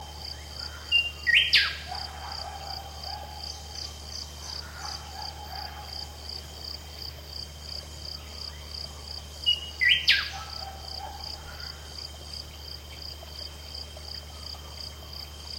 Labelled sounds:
Black-sided Robin (Poecilodryas hypoleuca)
- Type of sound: song
- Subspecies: hypoleuca
- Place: Tangguh, West Papua, Indonesia
- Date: 2002-03-25 05:45